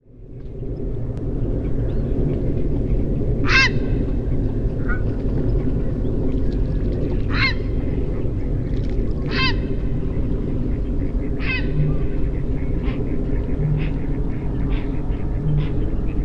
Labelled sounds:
Grey Heron (Ardea cinerea)
- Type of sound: nocturnal flight call
- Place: Brading Marsh, Old St Helens Station (near Bembridge), Isle of Wight, England, United Kingdom
- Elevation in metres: 0
- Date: 2022-05-22 22:15